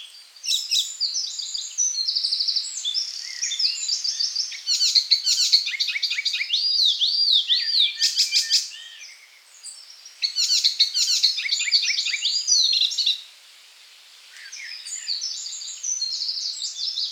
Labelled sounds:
Icterine Warbler (Hippolais icterina)